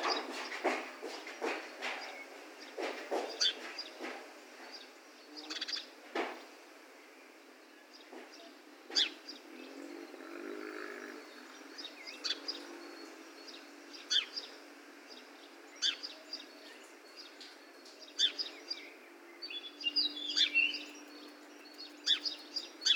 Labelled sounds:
House Sparrow (Passer domesticus)